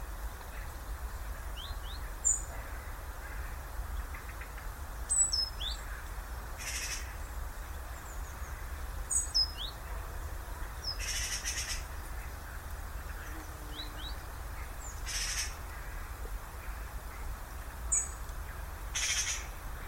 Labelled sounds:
Eurasian Magpie (Pica pica)
- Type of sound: call
- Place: Genneper Parken, Eindhoven, Noord-Brabant, Netherlands
- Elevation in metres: 20
- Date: 2020-09-10 10:03